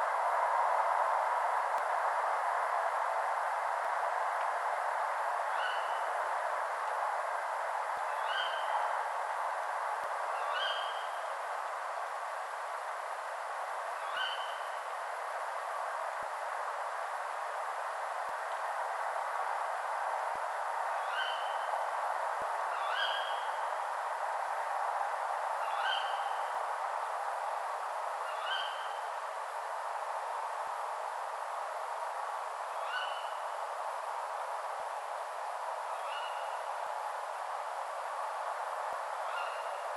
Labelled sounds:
Tawny Owl (Strix aluco)
- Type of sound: call